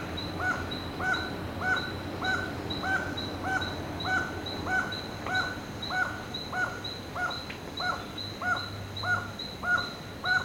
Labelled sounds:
Crimson-rumped Toucanet (Aulacorhynchus haematopygus)
- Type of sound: song